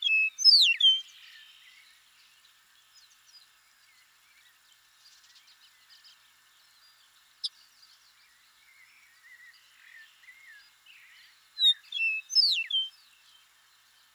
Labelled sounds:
Eastern Meadowlark (Sturnella magna)
- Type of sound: song